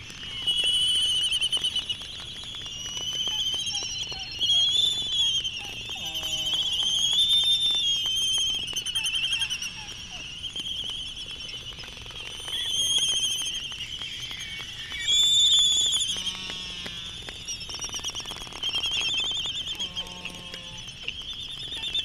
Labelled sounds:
Laysan Albatross (Phoebastria immutabilis)